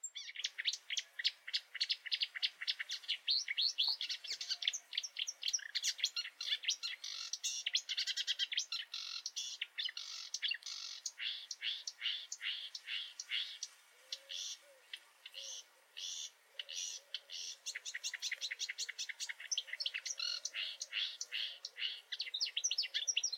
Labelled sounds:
Marsh Warbler (Acrocephalus palustris)
- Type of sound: song
- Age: adult
- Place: Poleski NP, Gmina Urszulin, Włodawa County, Lublin Voivodeship, Poland
- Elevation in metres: 170
- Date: 2023-05-23 18:00
- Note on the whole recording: overgrown ditch in a meadow